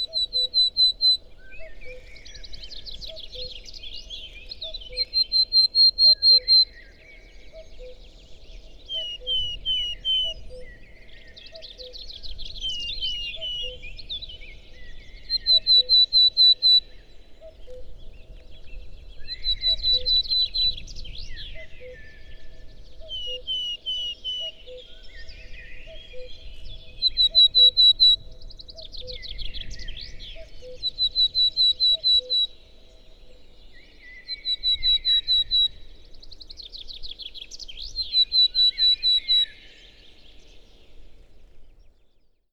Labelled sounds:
Willow Tit (Poecile montanus)
- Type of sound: song